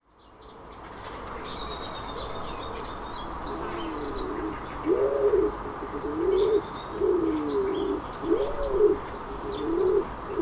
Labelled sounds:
Common Wood Pigeon (Columba palumbus)
- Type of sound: call, song, nest call, wing flaps
- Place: Great Britain (in Littleover, Derby), United Kingdom
- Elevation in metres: 100
- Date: 2021-04-23 11:00